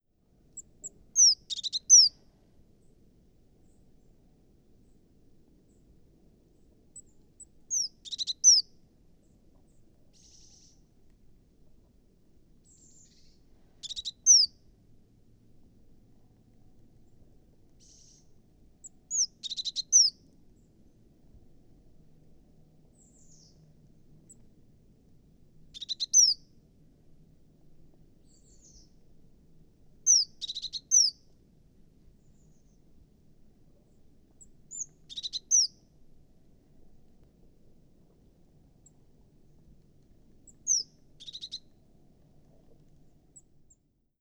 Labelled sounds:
European Crested Tit (Lophophanes cristatus)
- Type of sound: call
- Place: Bäcksjön, Umeå, Västerbottens län, Sweden
- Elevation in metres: 70
- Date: 2019-02-12 10:00